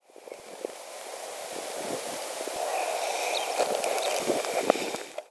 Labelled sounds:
Woodlark (Lullula arborea)
- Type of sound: flight call
- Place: Bonchurch Down (near Ventnor), Isle of Wight, England, United Kingdom
- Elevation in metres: 160
- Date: 2022-11-18 07:53
- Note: Flyover. Vismig